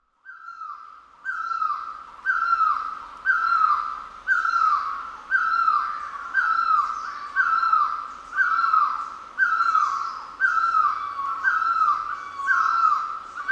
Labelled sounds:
Great Barbet (Psilopogon virens)
- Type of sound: song
- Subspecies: virens
- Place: Doi Inthanon National Park, Chiang Mai, Thailand
- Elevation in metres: 1600
- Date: 2014-12-09 09:30